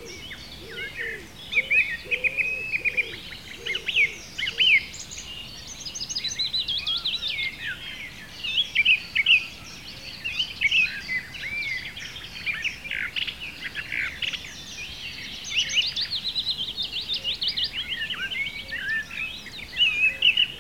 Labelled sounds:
Song Thrush (Turdus philomelos)
- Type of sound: song